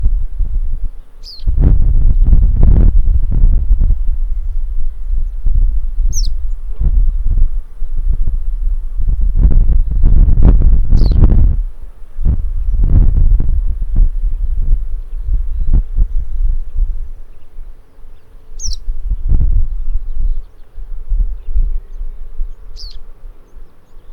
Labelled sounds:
Western Yellow Wagtail (Motacilla flava)
- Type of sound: call
- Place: Warszawa (near Warsaw), Warszawa, Masovian Voivodeship, Poland
- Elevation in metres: 80
- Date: 2014-06-12 20:00